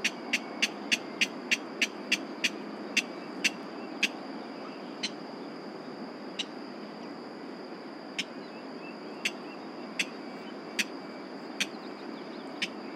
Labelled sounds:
Clapper Rail (Rallus crepitans)
- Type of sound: song